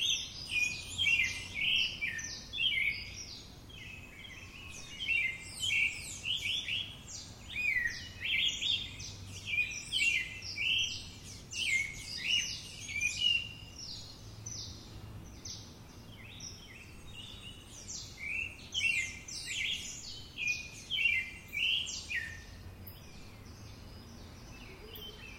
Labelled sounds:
Black-billed Thrush (Turdus ignobilis)
- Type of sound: dawn song